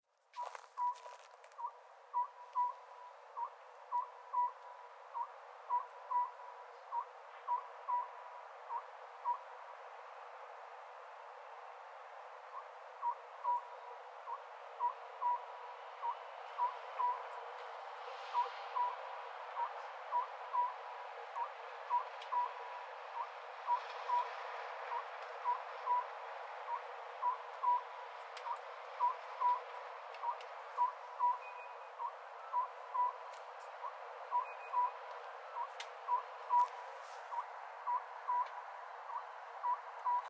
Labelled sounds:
Oriental Scops Owl (Otus sunia)
- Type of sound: song
- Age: adult
- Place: 怀北庄 (near Beijing), Bei Jing Shi, China
- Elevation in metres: 90
- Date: 2022-04-17 22:25